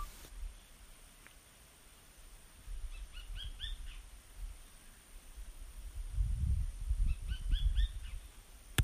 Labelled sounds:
Rufous-breasted Spinetail (Synallaxis erythrothorax)
- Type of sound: song
- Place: Monkey Bay Wildlife Sanctuary, Belize
- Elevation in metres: 30
- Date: 2017-01-13 09:30